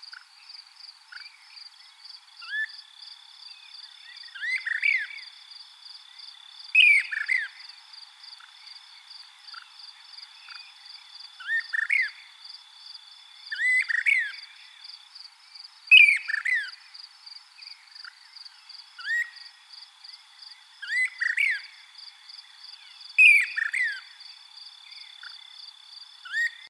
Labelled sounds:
Brown-crested Flycatcher (Myiarchus tyrannulus)
- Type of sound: dawn song